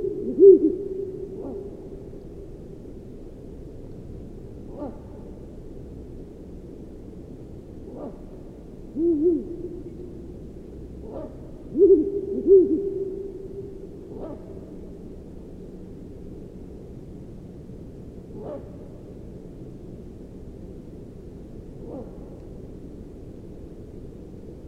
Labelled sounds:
Ural Owl (Strix uralensis)